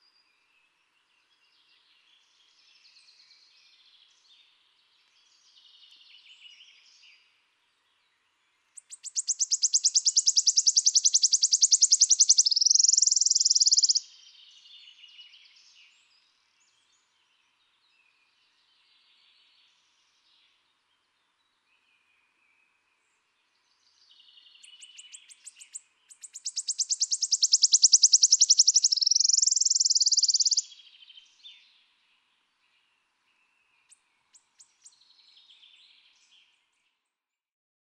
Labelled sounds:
Wood Warbler (Phylloscopus sibilatrix)
- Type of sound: song